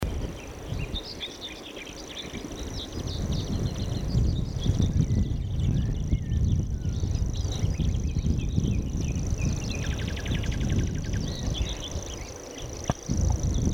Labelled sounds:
Common Grasshopper Warbler (Locustella naevia)
- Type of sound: song
- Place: Swalmen, Roermond, Limburg, Netherlands
- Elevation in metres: 20
- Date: 2017-05-23 08:44
- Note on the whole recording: There was some wind. The recording is not modified. The bird was in the reed. The bird song meant by me is in the background. Other bird songs are louder. I have the impression that the bird meant by me is a Common Grashopper Warbler (Locustella naevia). I have five (5) more recordings